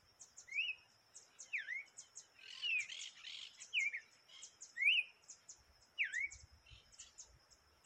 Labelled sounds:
Red-crested Cardinal (Paroaria coronata)
- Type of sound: song
- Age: adult
- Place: Ubajay, Colón Department, Entre Rios, Argentina
- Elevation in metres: 20
- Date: 2022-03-23 09:30